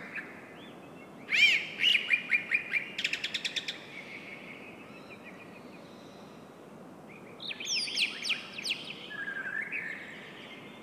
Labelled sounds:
Chinese Blackbird (Turdus mandarinus)